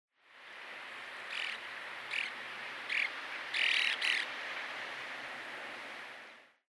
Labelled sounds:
Snowy Plover (Charadrius nivosus)
- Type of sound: flight call
- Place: Poe Road, Salton Sea, Imperial County, California, United States
- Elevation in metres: -70
- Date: 2015-04-27 10:14
- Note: flight as I walked by along the shore